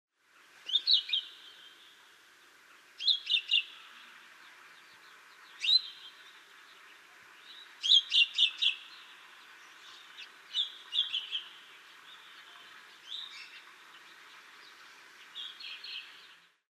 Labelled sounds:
Great Rosefinch (Carpodacus rubicilla)
- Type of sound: song
- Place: Qumalay area, Qinghai, China
- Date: 2019-07-16 05:50
- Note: Song pre-dawn. ID certainty 80%